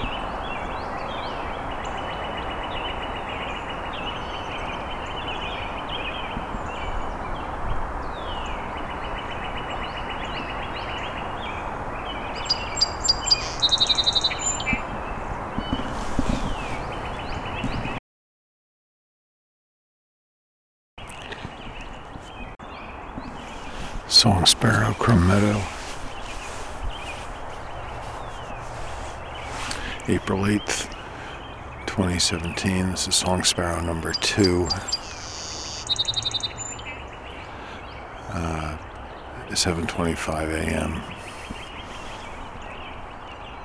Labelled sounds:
Song Sparrow (Melospiza melodia)
- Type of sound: song